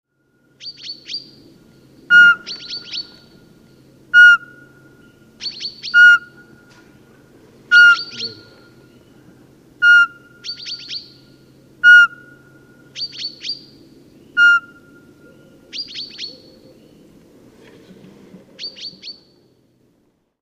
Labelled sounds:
Eurasian Pygmy Owl (Glaucidium passerinum)
- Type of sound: song
- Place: Hiue, Pohjois Ii, Finland
- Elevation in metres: 3
- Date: 2010-04-11 18:30
- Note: Pygmy owl singing on top of a spruce tree, with an alert chaffinch nearby.Distance to bird about 20 m